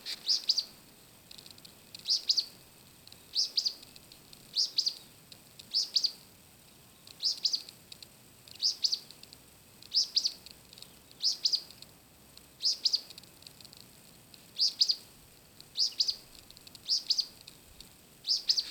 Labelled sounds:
Pale-breasted Spinetail (Synallaxis albescens)
- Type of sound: song
- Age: adult
- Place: La Banda, Santiago del Estero, Argentina
- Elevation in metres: 220
- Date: 2019-12-06 09:00